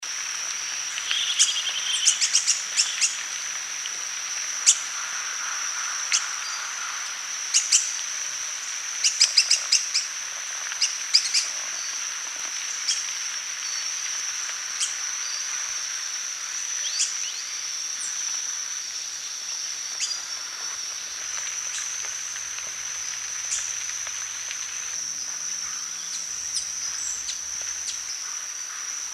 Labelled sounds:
Seven-colored Tanager (Tangara fastuosa)
- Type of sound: call
- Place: Serra do Ouro, Estação Ecológica de Murici, Murici, Alagoas, Brazil
- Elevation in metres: 480
- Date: 2002-10-08 15:50